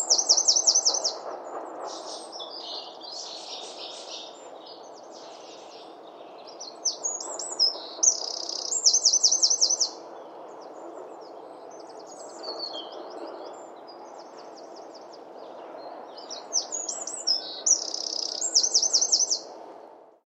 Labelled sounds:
Eurasian Wren (Troglodytes troglodytes)
- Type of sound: song